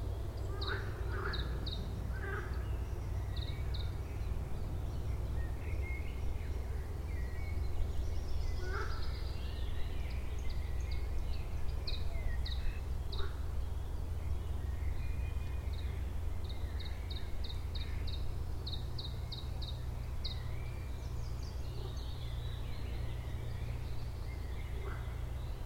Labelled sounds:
Common Chiffchaff (Phylloscopus collybita)
- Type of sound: song